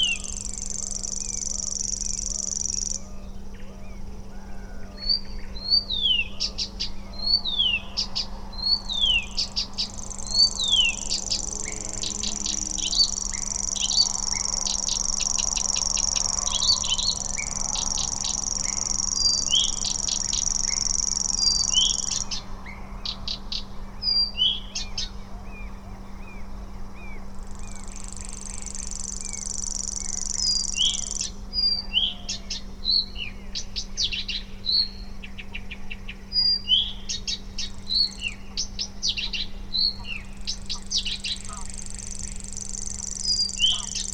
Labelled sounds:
Common Grasshopper Warbler (Locustella naevia)
- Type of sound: song